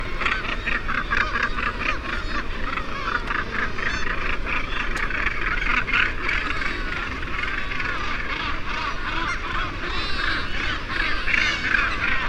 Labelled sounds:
Northern Gannet (Morus bassanus)
- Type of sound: call, flight call
- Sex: female, male
- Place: Bempton Cliffs, Flamborough Head, Northumberland, United Kingdom
- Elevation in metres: 40
- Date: 2009-05-25 06:47
- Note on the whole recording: Gannet soundscape ... not filtered ... parabolic ... sounds from nesting ledges